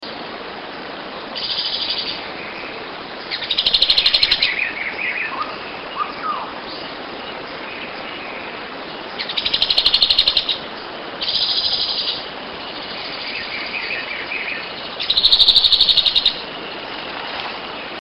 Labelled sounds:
Greenish Tyrannulet (Phyllomyias virescens)
- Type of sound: song
- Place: Fazenda Santa Rita, Parque Nacional da Serra do Itajaí, Indaial, Santa Catarina, Brazil
- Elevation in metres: 770
- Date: 2007-09-07